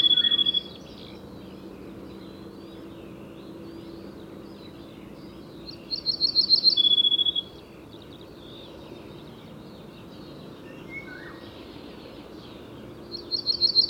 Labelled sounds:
Ortolan Bunting (Emberiza hortulana)
- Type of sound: song